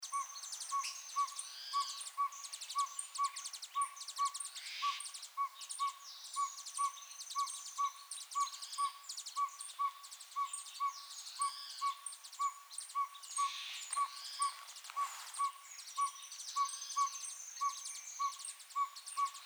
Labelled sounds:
Mountain Pygmy Owl (Glaucidium gnoma)
- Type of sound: call
- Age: adult
- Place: Crest Trail, Chiricahua Mountains, United States
- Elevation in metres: 2600
- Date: 2022-08-01 08:32
- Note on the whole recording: in response to playback; in canopy of conifers; seen later; based on movement of small birds mobbing it, it moved farther away during this recording